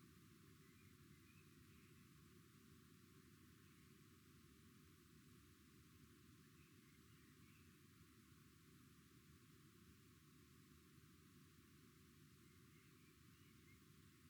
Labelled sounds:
Common Blackbird (Turdus merula)
- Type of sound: dawn song